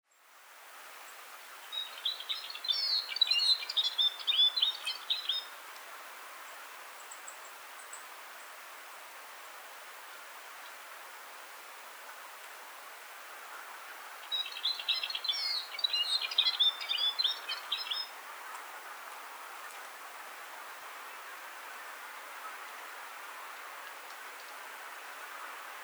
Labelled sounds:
Scarlet-bellied Mountain Tanager (Anisognathus igniventris)
- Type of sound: song
- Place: Parque Regional Natural Ucumarí, La Pastora, Risaralda, Colombia
- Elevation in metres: 3200
- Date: 2017-02-08 09:58
- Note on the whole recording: Habitat: elfin forest, shrubland, pasture